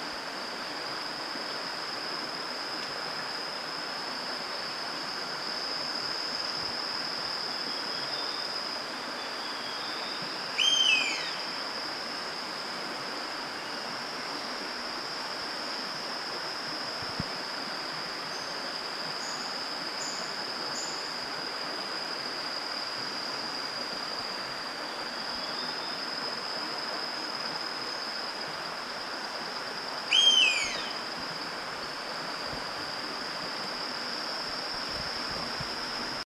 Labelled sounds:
Grey-lined Hawk (Buteo nitidus)
- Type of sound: call